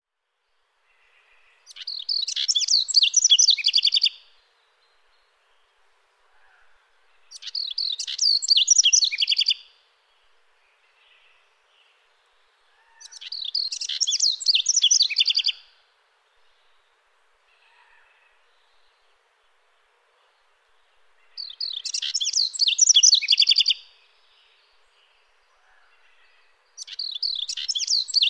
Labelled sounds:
House Wren (Troglodytes aedon)
- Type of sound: song
- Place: Rustler Park, Chiricahua Mountains, Cochise County, Arizona, United States
- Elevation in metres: 2570
- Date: 2008-07-14 06:46